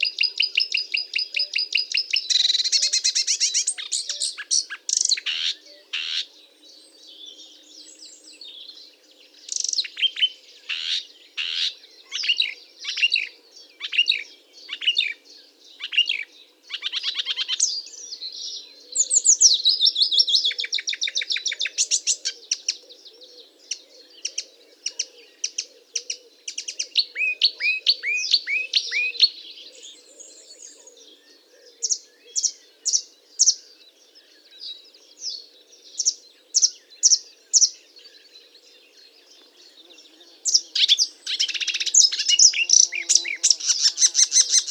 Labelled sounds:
Marsh Warbler (Acrocephalus palustris)
- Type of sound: song